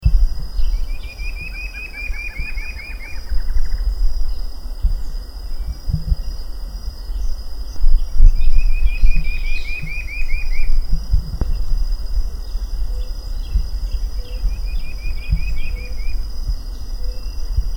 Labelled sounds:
Red-billed Scythebill (Campylorhamphus trochilirostris)
- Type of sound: song
- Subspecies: lafresnayanus
- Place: Três Lagoas, Mato Grosso do Sul, Brazil
- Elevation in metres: 320
- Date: 2012-11-27 06:30
- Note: Casa da Floresta - FNJV 29685